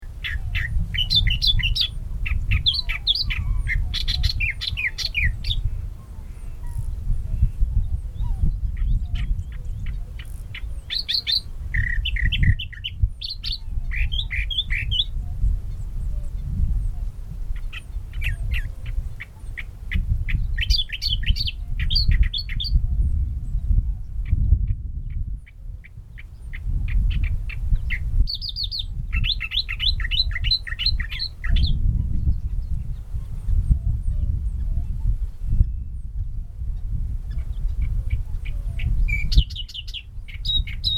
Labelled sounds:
Australian Reed Warbler (Acrocephalus australis)
- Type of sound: song
- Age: adult
- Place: Werribee Treatment Plant, Victoria, Australia
- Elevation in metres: 0
- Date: 2019-10-23 12:00
- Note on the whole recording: Recorded at Lake Borrie, Werribee Treatment Plant; waterfowl in background. Recorded with Zoom H2N in .wav format; normalized, converted to mp3